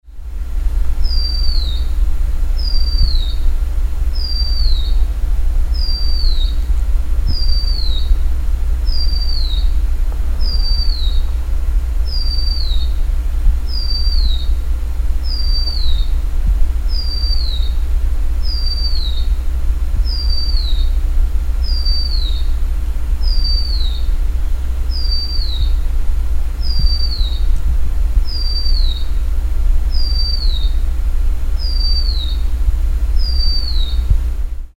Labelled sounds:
Band-winged Nightjar (Systellura longirostris)
- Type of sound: song
- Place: R. N. Rio Blanco, Caldas, Colombia
- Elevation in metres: 2400
- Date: 2010-01-31 5:25